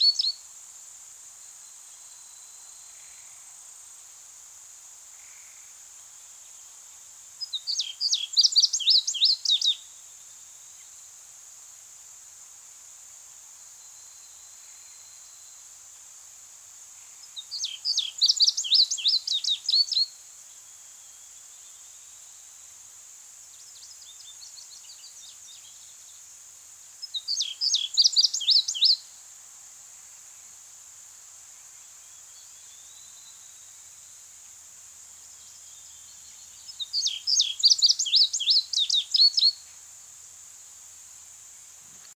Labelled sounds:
Indigo Bunting (Passerina cyanea)
- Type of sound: song